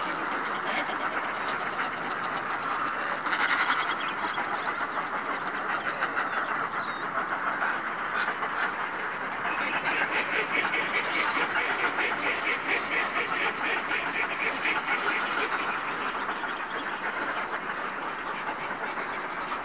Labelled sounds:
Northern Fulmar (Fulmarus glacialis)
- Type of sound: song